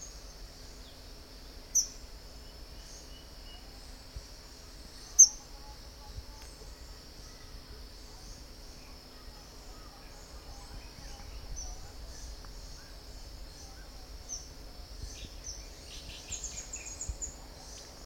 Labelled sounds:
Wetar Myzomela (Myzomela kuehni)
- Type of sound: song